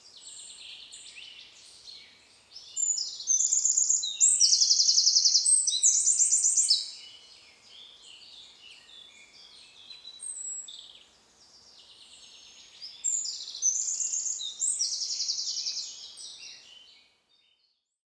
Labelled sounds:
Eurasian Wren (Troglodytes troglodytes)